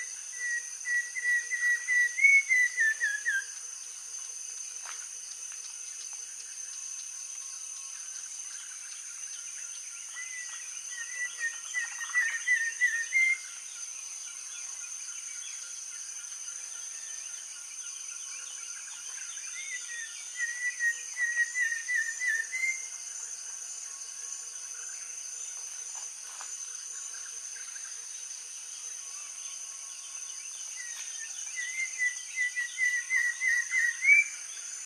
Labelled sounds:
Kemp's Longbill (Macrosphenus kempi)
- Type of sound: song